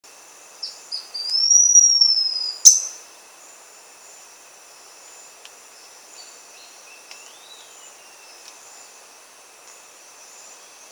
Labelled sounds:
Red-capped Manakin (Ceratopipra mentalis)
- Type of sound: call
- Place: The Lodge at Pico Bonito, El Pino, Atlantida, Honduras
- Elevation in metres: 120
- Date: 2015-04-01 13:30